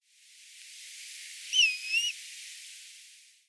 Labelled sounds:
Grey Plover (Pluvialis squatarola)
- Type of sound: call
- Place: Helmsand, Elpersbuettel, Dithmarschen, Germany
- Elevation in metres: 0
- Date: 2012-08-12
- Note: At the shore of the wadden sea